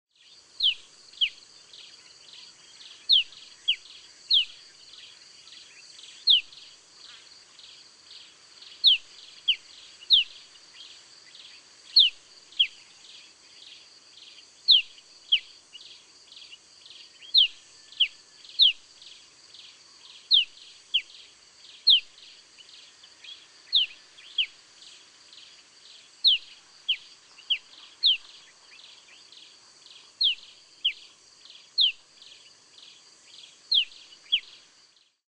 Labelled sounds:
Scarlet-chested Sunbird (Chalcomitra senegalensis)
- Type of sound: song
- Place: Tujering, Gambia
- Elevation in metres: 20
- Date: 2018-06-25 06:15